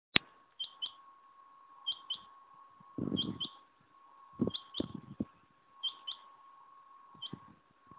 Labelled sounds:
Rain Quail (Coturnix coromandelica)
- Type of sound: call or song
- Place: saldi pond nagnath road amreli gujarat, India
- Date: 2011-07-10
- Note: monsoon visitor